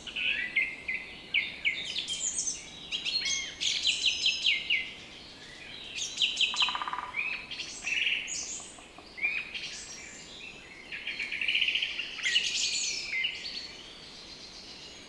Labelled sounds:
Icterine Warbler (Hippolais icterina)